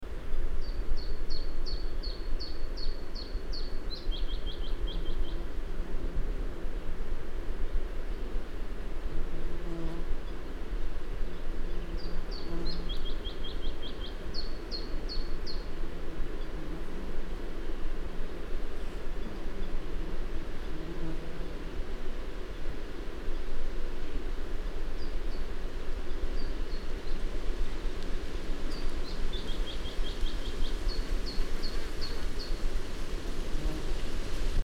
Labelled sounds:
Common Chiffchaff (Phylloscopus collybita)
- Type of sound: song
- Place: Tärnan, Uppland, Sweden
- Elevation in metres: 0
- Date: 2006-07-04 10:20
- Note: Variant of same bird